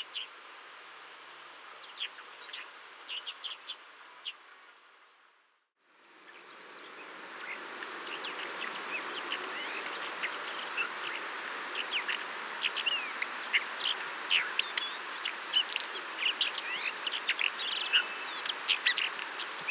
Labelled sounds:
Alpine Accentor (Prunella collaris)